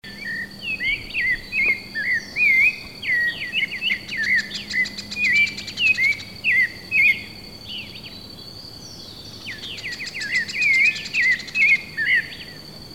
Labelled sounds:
Rufous-bellied Thrush (Turdus rufiventris)
- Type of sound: song
- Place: Salta: La Misión, Argentina
- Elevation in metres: 1270
- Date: 2022-01-03 06:11